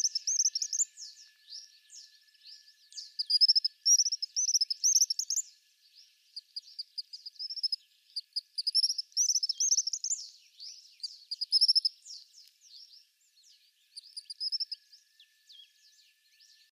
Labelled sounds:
Tropical Kingbird (Tyrannus melancholicus)
- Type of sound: dawn song